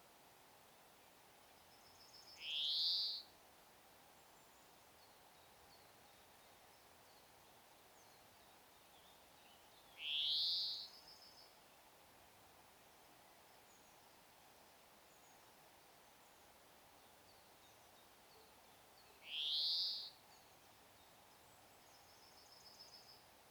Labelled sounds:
European Greenfinch (Chloris chloris)
- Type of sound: song